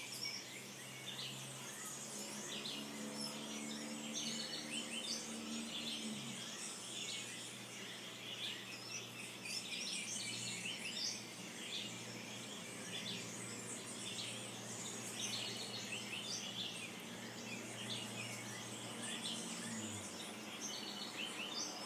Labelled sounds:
Yellow-bellied Elaenia (Elaenia flavogaster)
- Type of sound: call